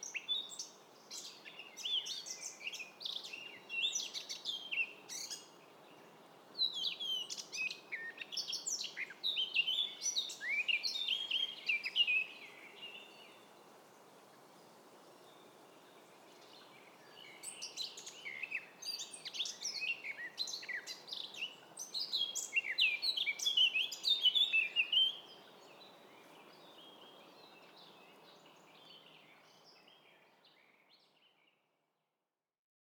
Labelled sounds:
Eurasian Blackcap (Sylvia atricapilla)
- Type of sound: song